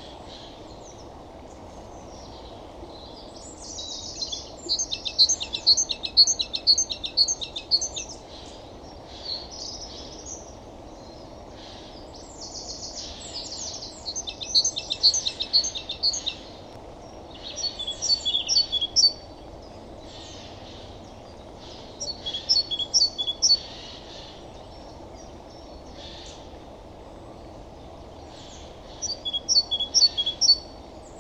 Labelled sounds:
Great Tit (Parus major)
- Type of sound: song